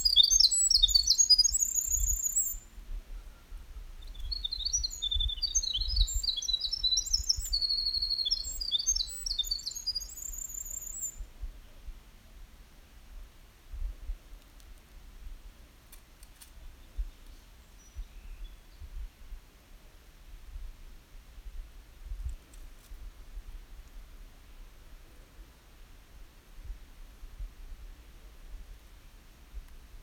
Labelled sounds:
Winter Wren (Troglodytes hiemalis)
- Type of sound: song